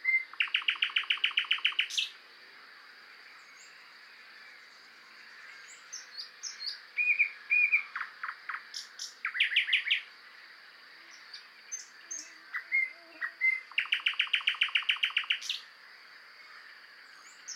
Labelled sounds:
Thrush Nightingale (Luscinia luscinia)
- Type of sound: song